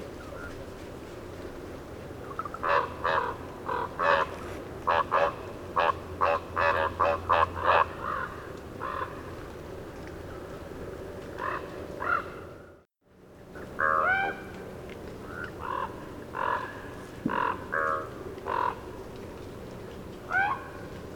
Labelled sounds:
Northern Raven (Corvus corax)
- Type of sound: call